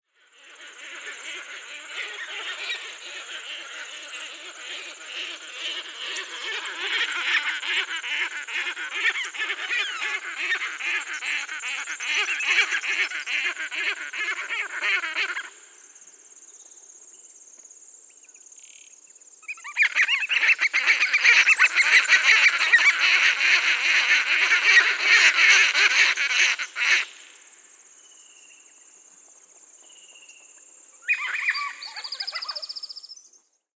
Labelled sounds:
Yellow-tailed Black Cockatoo (Zanda funerea)
- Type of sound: call
- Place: Mummel Gulf National Park, New South Wales, Australia
- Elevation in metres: 1200
- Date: 2020-06-25 11:00
- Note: Aggression calls from two birds disputing in flight